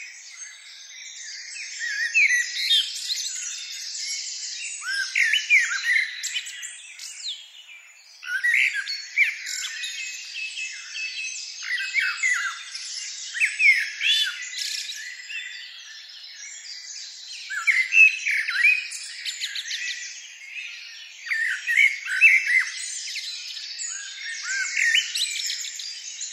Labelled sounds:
Common Blackbird (Turdus merula)
- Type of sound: song